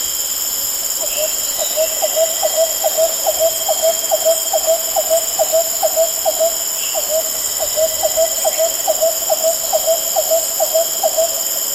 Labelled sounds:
Golden-whiskered Barbet (Psilopogon chrysopogon)
- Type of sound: call
- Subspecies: chrysopsis
- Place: Paya Maga, Sarawak, Borneo, Malaysia
- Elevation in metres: 1200
- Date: 2014-11-01 10:30